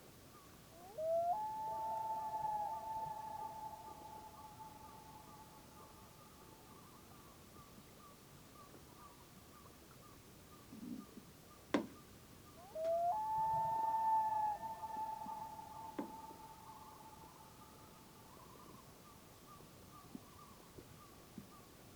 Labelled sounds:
Common Loon (Gavia immer)